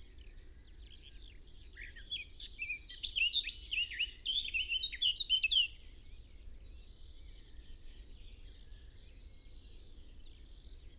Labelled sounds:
Eurasian Blackcap (Sylvia atricapilla)
- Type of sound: song